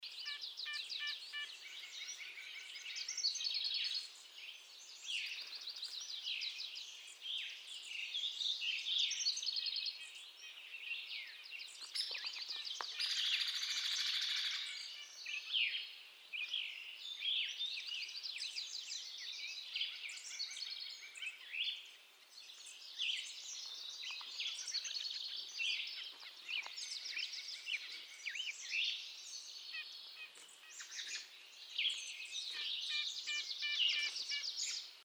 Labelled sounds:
Red-breasted Nuthatch (Sitta canadensis)
- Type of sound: call
- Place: Arcadia Campground, Pinalenos, Graham County, Arizona, United States
- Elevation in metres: 2000
- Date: 2015-06-03 05:30